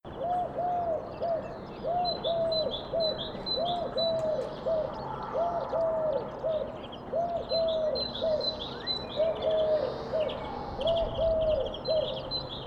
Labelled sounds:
Eurasian Collared Dove (Streptopelia decaocto)
- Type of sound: song
- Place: Gedser, Danmarksgade, Denmark
- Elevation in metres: 8
- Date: 2010-04-07 10:01